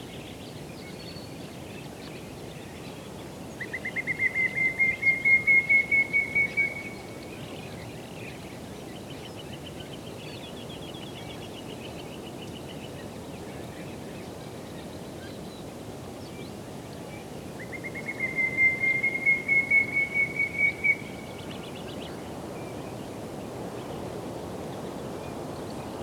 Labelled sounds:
Pallid Cuckoo (Cacomantis pallidus)
- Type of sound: song